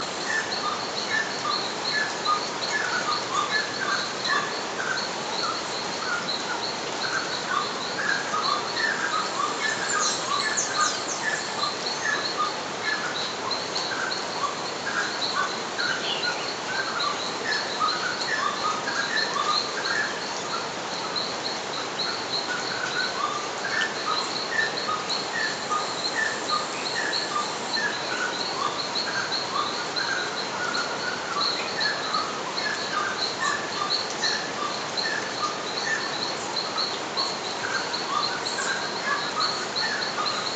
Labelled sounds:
Grey-cowled Wood Rail (Aramides cajaneus)
- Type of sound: song
- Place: Santa María, Boyacá, Colombia
- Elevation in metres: 800
- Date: 2016-04-21 18:00